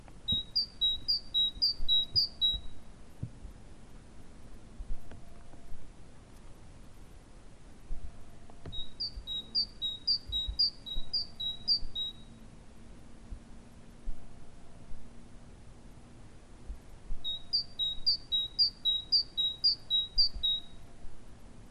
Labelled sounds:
Great Tit (Parus major)
- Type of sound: song
- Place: Hansmyra, Norway
- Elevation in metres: 100
- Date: 2010-03-27 12:00